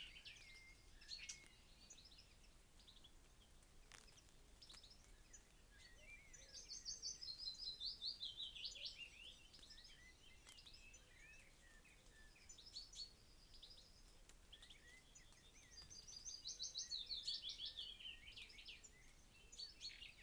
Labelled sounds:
Eurasian Blackcap (Sylvia atricapilla)
- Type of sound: song